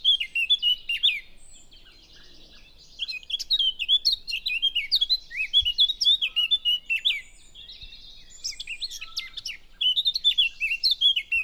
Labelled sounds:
Eurasian Blackcap (Sylvia atricapilla)
- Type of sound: song